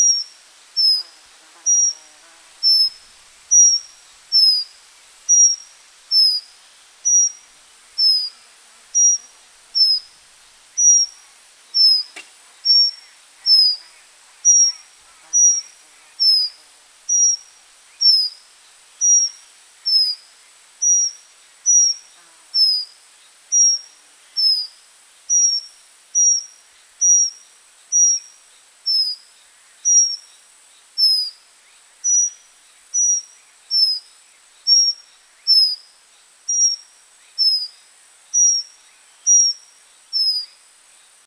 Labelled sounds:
Arnot's Chat (Myrmecocichla arnotti)
- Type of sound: call